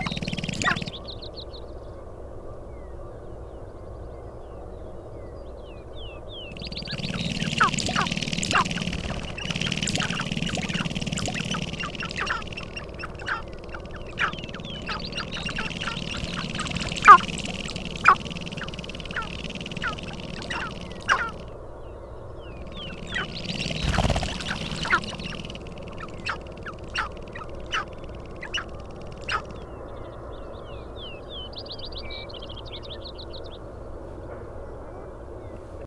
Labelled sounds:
Sharp-tailed Grouse (Tympanuchus phasianellus)